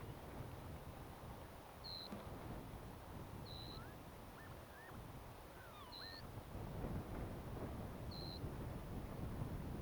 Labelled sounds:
Great Grey Shrike (Lanius excubitor)
- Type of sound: call
- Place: Gmina Przeciszów (near Przeciszów), Oświęcim County, Lesser Poland Voivodeship, Poland
- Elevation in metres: 240
- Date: 2022-03-22 12:00